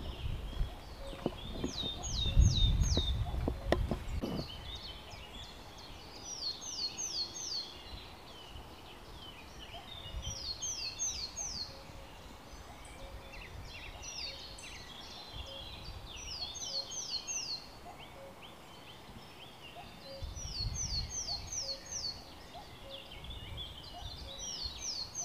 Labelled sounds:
Willow Tit (Poecile montanus)
- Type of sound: song